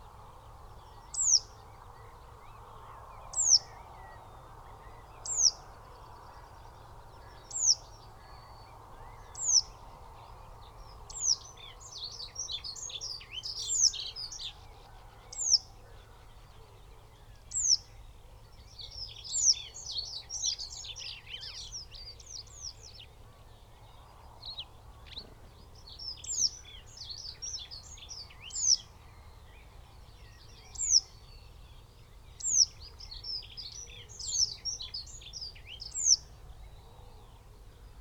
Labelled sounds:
Western Yellow Wagtail (Motacilla flava)